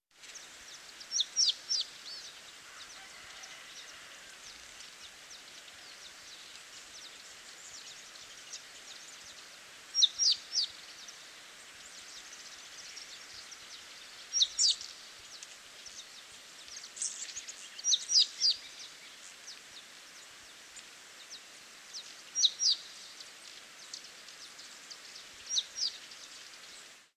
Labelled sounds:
Chiguanco Thrush (Turdus chiguanco)
- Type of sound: call
- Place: Apaya-Andamarca road, Junín, Peru
- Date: 2008-08-06 07:15
- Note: ID certainty 90%. (Archiv. tape 538 side A track 12 seq. A)